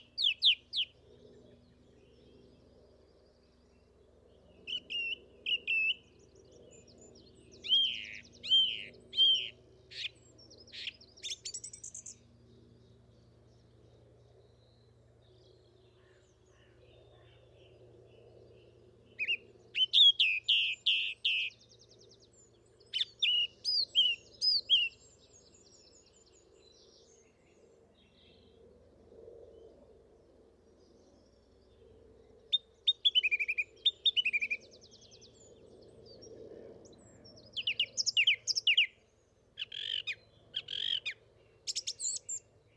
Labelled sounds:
Song Thrush (Turdus philomelos)